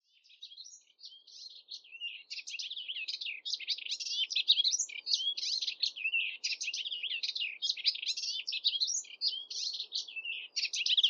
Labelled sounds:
Melodious Warbler (Hippolais polyglotta)
- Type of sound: song
- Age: adult
- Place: Arrondissement des Sables-d'Olonne (near Notre-Dame-de-Monts), Vendée, Pays de la Loire, France
- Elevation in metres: 0
- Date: 2023-04-25 9:30